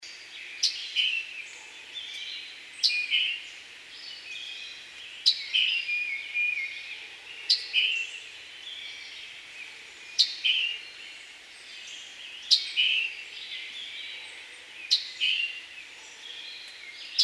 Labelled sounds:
Scarlet Tanager (Piranga olivacea)
- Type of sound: alarm call
- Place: Abington (near Huntingdon Valley), Montgomery, Pennsylvania, United States
- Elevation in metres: 30
- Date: 2014-05-25 06:20